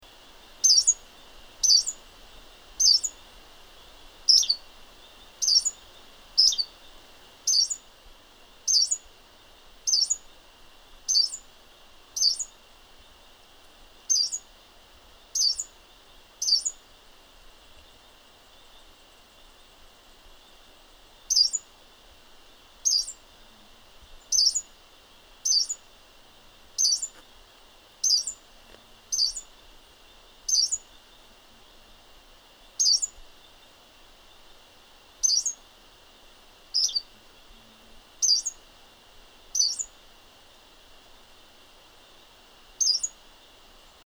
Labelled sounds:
Tepui Wren (Troglodytes rufulus)
- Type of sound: song
- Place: Acampamento base do Monte Roraima, Venezuela
- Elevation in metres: 1900
- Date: 2017-01-03 07:00